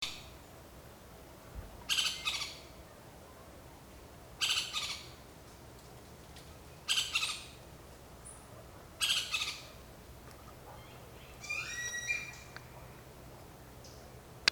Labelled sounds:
Yucatan Woodpecker (Melanerpes pygmaeus)
- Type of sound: song
- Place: Guanaja, Roland´s Garden Guesthouse, Honduras
- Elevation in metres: 70
- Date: 2016-11-21 11:00